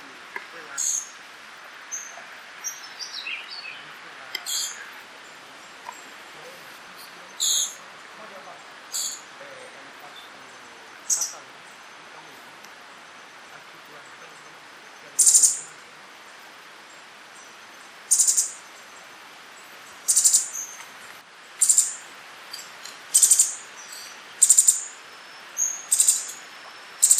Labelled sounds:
Sharp-tailed Streamcreeper (Lochmias nematura)
- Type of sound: alarm call, call
- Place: Pirenópolis, Goiás, Sítio lavrinhas, Brazil
- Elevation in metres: 1100
- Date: 2021-12-27 9:09